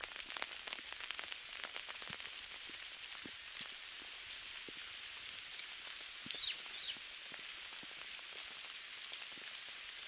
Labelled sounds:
Hooded Mountain Tanager (Buthraupis montana)
- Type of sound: call
- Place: Carpish Tunnel, Huánuco, Peru
- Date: 2008-07-30 09:00
- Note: ID certainty 100%. (Archiv. tape 533 side A track 180 seq. A)